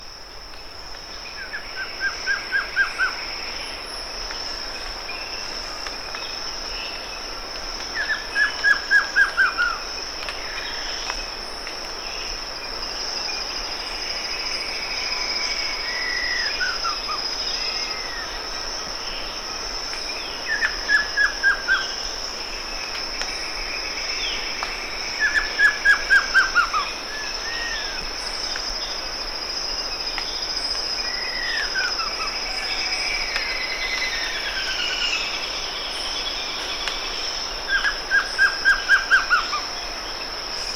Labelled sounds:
Collared Trogon (Trogon collaris)
- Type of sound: song
- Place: Rancho Grande area, Aragua, Venezuela
- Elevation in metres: 1200
- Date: 1995-03-25
- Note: ID certainty 100%. (Archiv. tape 16 side A track 19 seq. A)